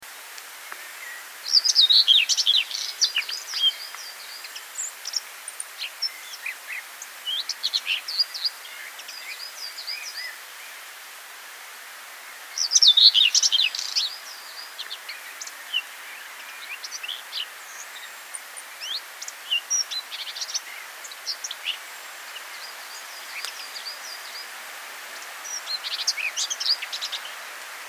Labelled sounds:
Common Whitethroat (Curruca communis)
- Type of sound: song
- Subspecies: communis
- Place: Ashdown Forest (Old Lodge Area), East Sussex, England, United Kingdom
- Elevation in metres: 180
- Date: 2016-06-13 15:27